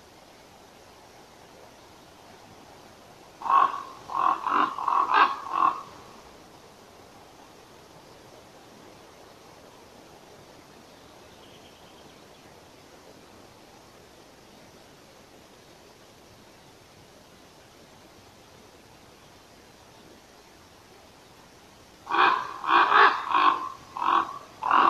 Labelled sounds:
Northern Raven (Corvus corax)
- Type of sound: call